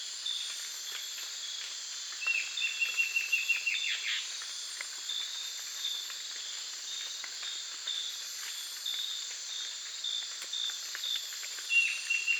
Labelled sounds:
Spix's Warbling Antbird (Hypocnemis striata)
- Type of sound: song